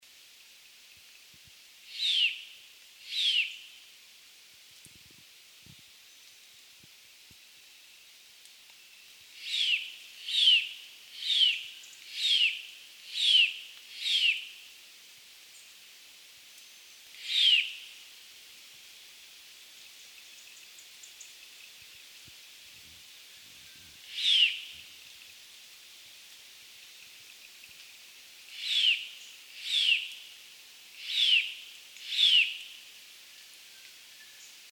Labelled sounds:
Turquoise Jay (Cyanolyca turcosa)
- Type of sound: call
- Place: Bellavista, Pichincha, Ecuador
- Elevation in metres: 2350
- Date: 2008-02-23 07:20